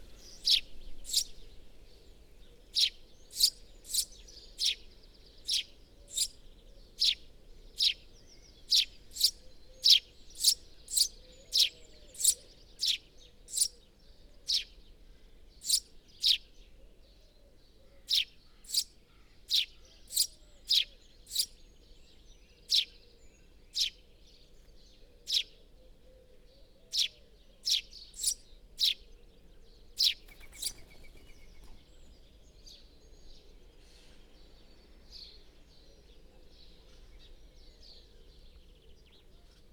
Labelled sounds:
Eurasian Tree Sparrow (Passer montanus)
- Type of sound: call
- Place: Ryedale District (near Helperthorpe), North Yorkshire, England, United Kingdom
- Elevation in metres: 80
- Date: 2015-06-06 05:24